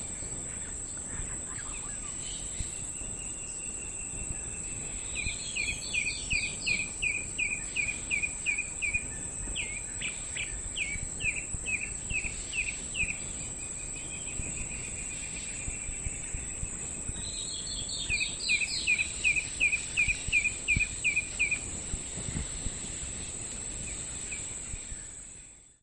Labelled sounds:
Stripe-chested Antwren (Myrmotherula longicauda)
- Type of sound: song